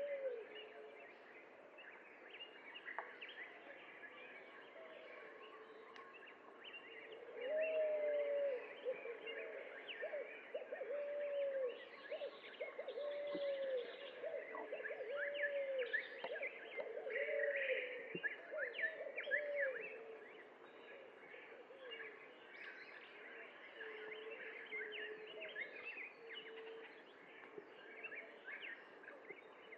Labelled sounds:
Red-billed Pigeon (Patagioenas flavirostris)
- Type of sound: song